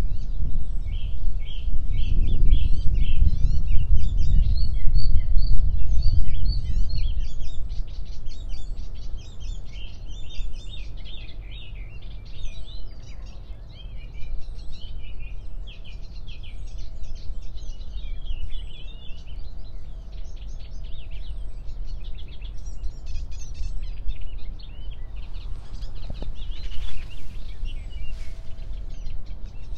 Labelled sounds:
Icterine Warbler (Hippolais icterina)
- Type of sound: song